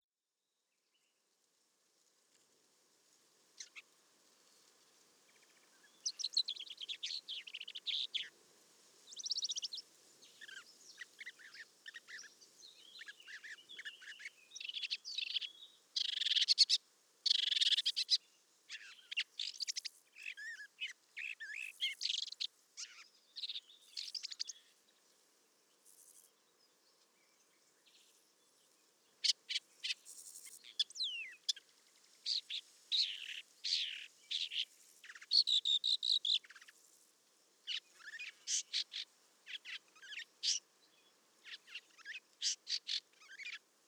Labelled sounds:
Woodchat Shrike (Lanius senator)
- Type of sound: imitation, song
- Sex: male
- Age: adult
- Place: Priorat (near Ulldemolins), Tarragona, Catalonia, Spain
- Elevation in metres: 600
- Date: 2023-05-02 13:00